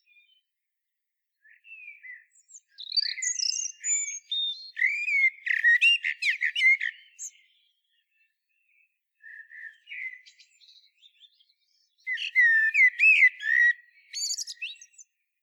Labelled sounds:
Common Blackbird (Turdus merula)
- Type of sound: song